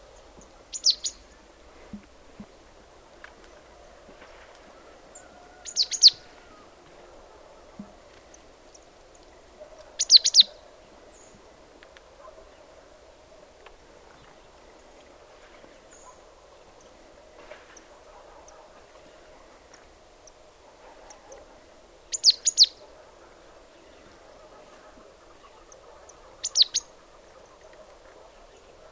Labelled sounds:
Marsh Tit (Poecile palustris)
- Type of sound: call